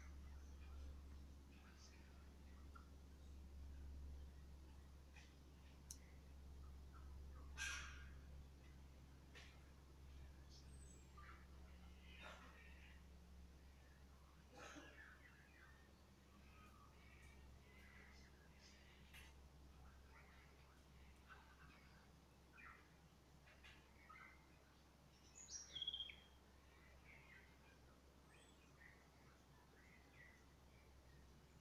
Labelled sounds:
Brown Thornbill (Acanthiza pusilla)
- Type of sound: song